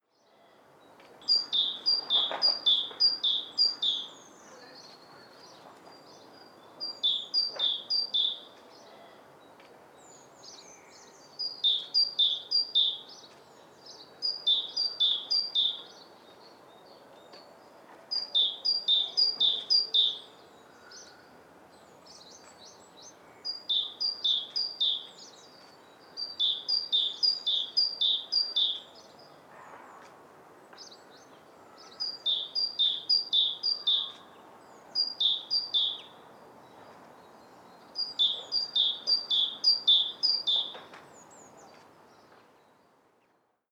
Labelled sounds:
Great Tit (Parus major)
- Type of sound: call, song
- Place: Arnhem, Arnhem, Gelderland, Netherlands
- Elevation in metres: 10
- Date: 2018-03-03 11:38